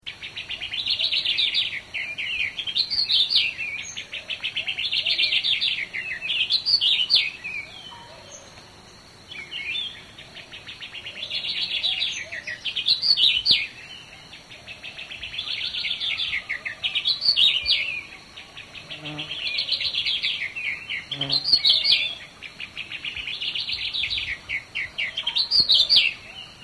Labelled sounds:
Two-banded Warbler (Myiothlypis bivittata)
- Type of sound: song
- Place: Serranías Beu & Chepete, Pilón Lajas Biosphere R., La Paz, Bolivia
- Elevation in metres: 750
- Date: 1998-09-12 7:45
- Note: After playback. At 1300 m